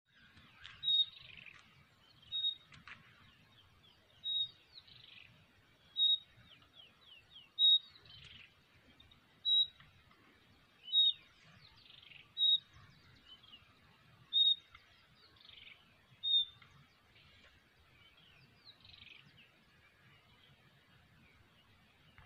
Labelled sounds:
Common Nightingale (Luscinia megarhynchos)
- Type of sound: call
- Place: Mandegee farm, oloitoktok, Kenya
- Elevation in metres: 1500
- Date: 2020-12-06 11:13